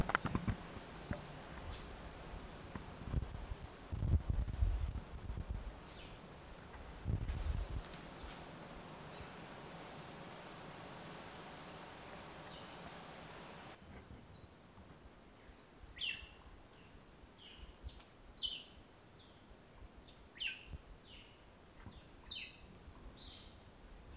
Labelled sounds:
Purple-throated Carib (Eulampis jugularis)
- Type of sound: call, flight call
- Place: Saba, Netherlands
- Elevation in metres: 480
- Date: 2013-02-18 08:30